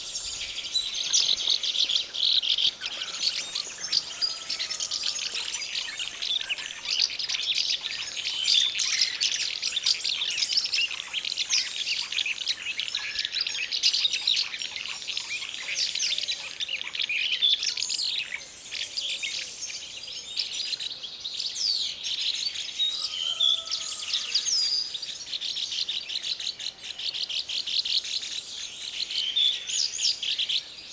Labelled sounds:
Common House Martin (Delichon urbicum)
- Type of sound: song
- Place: Tiszacsege, Balmazújváros District, Hajdú-Bihar, Hungary
- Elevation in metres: 90
- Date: 2012-05-09 06:15
- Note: Not modified. Near the ferry by the river Tisza